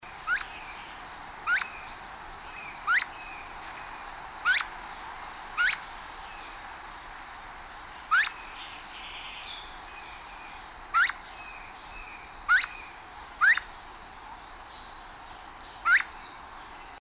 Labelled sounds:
Grey-headed Chachalaca (Ortalis cinereiceps)
- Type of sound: call
- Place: Puntarenas, Costa Rica
- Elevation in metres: 1400
- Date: 2013-05-27 08:15
- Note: quiet calls by bird in tree